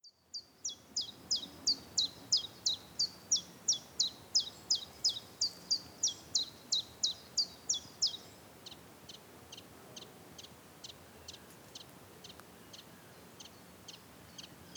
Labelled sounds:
Common Chiffchaff (Phylloscopus collybita)
- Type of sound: song
- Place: Naturpark Stromberg-Heuchelberg, Baden-Württemberg, Germany
- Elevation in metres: 280
- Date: 2017-07-17 14:01
- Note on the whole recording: Perched on top of a Fir tree in young growth. High-pass filter 75 Hz 48 dB, 400 Hz 6 dB